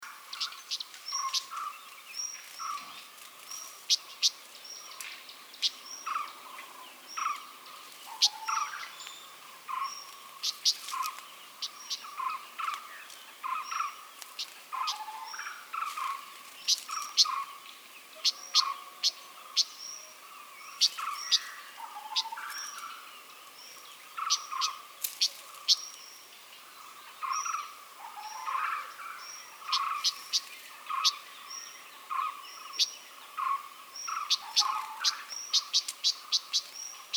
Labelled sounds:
Plain Prinia (Prinia inornata)
- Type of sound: call
- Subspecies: franklinii
- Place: above Deshadan Hotel, Munnar, Pallivasal, Idukki, Kerala, India
- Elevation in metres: 1700
- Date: 2016-02-04 07:25